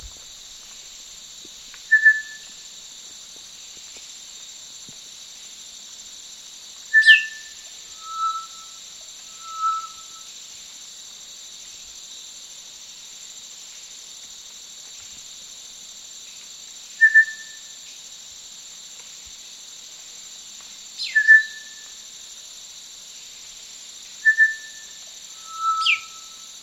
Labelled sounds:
Bornean Black Magpie (Platysmurus aterrimus)
- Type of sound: song
- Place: Borneo Rainforest Lodge, Danum Valley, Sabah, Borneo, Malaysia
- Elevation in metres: 170
- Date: 2015-11-09 15:00